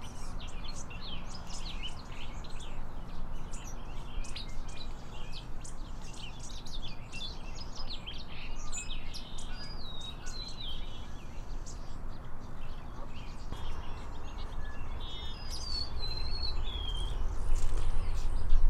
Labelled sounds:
Golden-crowned Sparrow (Zonotrichia atricapilla)
- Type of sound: song